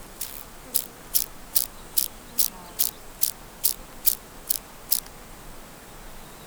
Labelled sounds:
Pink-palped Toothed Grasshopper (Stenobothrus bolivarii)
- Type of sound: calling song
- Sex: male
- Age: adult
- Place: (Extremadura - Cáceres); Puerto de Honduras, 2016-06-26 loc 3, Spain
- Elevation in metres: 1430
- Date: 2016-06-26